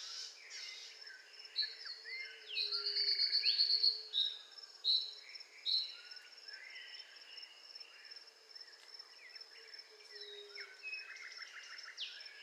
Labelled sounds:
Canyon Wren (Catherpes mexicanus)